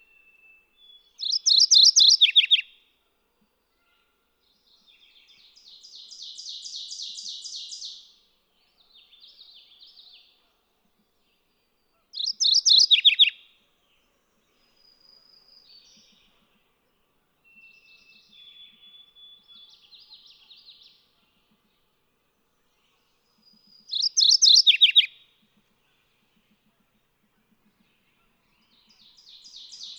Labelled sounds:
Mourning Warbler (Geothlypis philadelphia)
- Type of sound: song